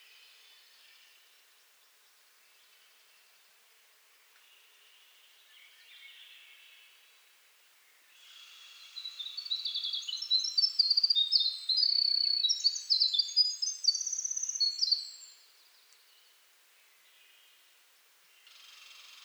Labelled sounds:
Winter Wren (Troglodytes hiemalis)
- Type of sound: song